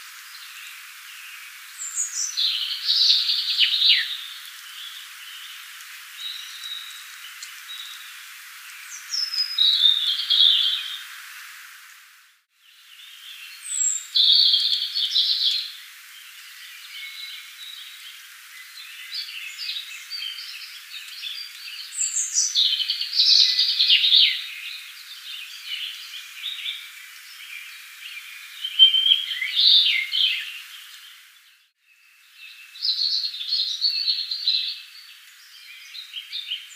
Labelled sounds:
European Robin (Erithacus rubecula)
- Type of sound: song